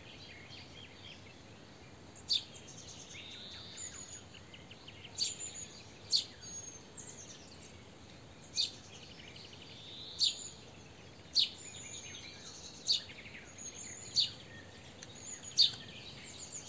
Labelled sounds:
House Sparrow (Passer domesticus)
- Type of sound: song